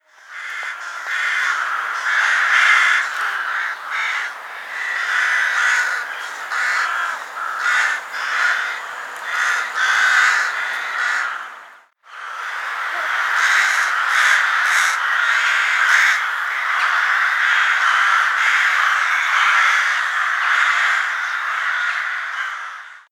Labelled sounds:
Rook (Corvus frugilegus)
- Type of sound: call
- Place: Liminka, Oulu, Northern Ostrobothnia, Finland
- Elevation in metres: 10
- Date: 2009-06-11 11:00